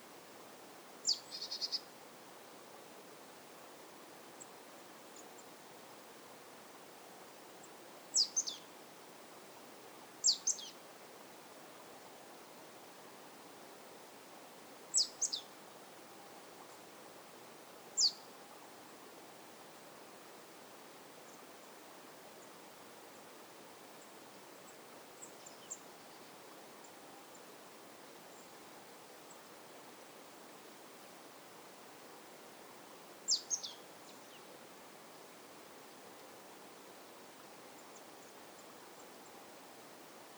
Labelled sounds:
Marsh Tit (Poecile palustris)
- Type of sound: call